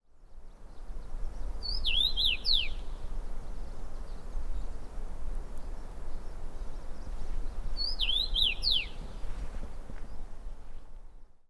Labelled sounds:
Common Rosefinch (Carpodacus erythrinus)
- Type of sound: song
- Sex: male
- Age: adult
- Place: Jyrgalan - area around village, Kyrgyzstan
- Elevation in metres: 2300
- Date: 2022-07-16 07:00
- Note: Male singing close by; two song phrases